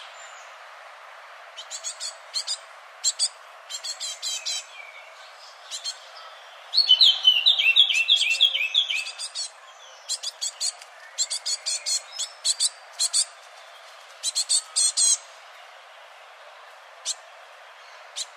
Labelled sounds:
Eurasian Blackcap (Sylvia atricapilla)
- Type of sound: song